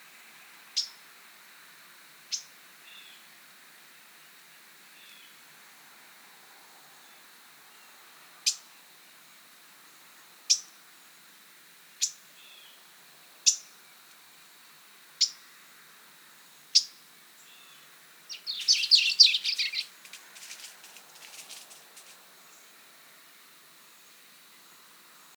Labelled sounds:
Mourning Warbler (Geothlypis philadelphia)